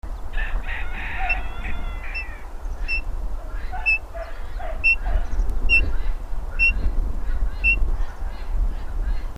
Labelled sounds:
Black-winged Kite (Elanus caeruleus)
- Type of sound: call, flight call
- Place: espartinas, sevilla, andalucía, Spain
- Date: 2017-01-07